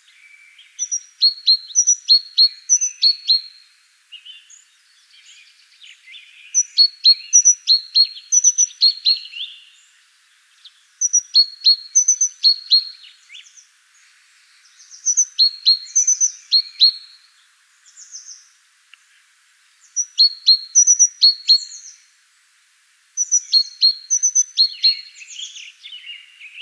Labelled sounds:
Great Tit (Parus major)
- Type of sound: call